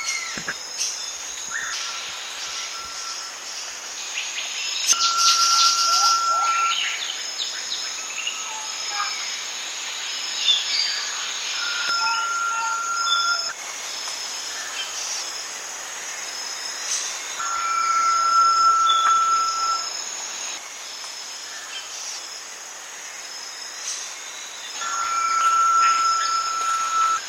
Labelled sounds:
Blue-banded Pitta (Erythropitta arquata)
- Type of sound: song